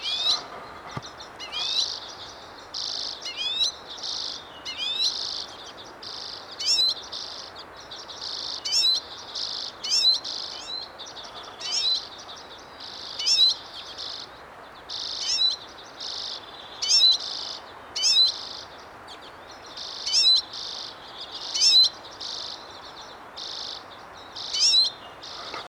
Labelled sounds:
Arctic Redpoll (Acanthis hornemanni)
- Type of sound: call, song
- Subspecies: exilipes
- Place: Vestre Jakobselv, Vadsø, Troms og Finnmark, Norway
- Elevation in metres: 30
- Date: 2022-05-18 09:30